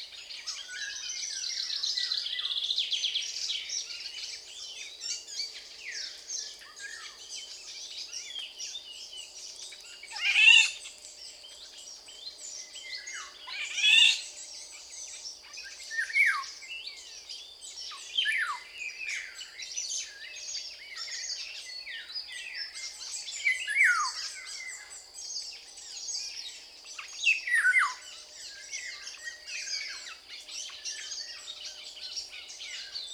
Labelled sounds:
Eurasian Golden Oriole (Oriolus oriolus)